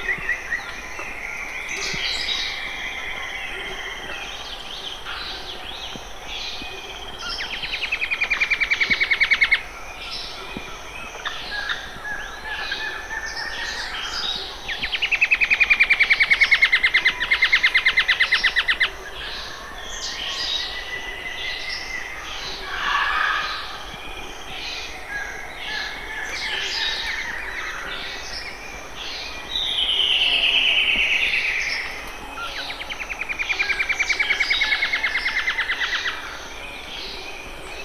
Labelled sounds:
White-flanked Antwren (Myrmotherula axillaris)
- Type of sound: song